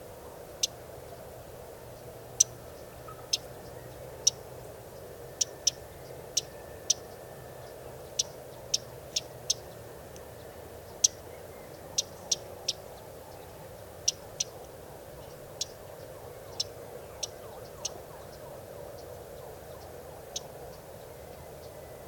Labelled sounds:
Belding's Yellowthroat (Geothlypis beldingi)
- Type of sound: call